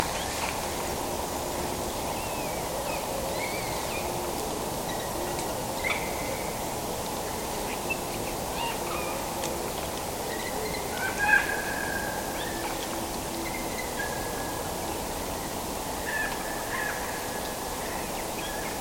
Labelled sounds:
Eurasian Jay (Garrulus glandarius)
- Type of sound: imitation, song
- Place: Tärnan, Uppland, Sweden
- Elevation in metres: 70
- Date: 2017-03-24 06:00
- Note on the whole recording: Mimicking rooster 00:10.8, 00:20.2, 00:46.6 and chicken 00:16.0, 00:44.0 (Gallus gallus domesticus), sheep (Ovis) 01:15.6, 01:19.2, Jackdaw (Corvus monedula) 01:00.8, Dryocopus martius 00:33; 00:40 and Crane (Grus grus)